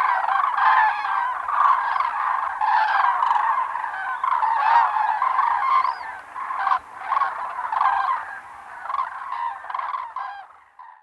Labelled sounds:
Common Crane (Grus grus)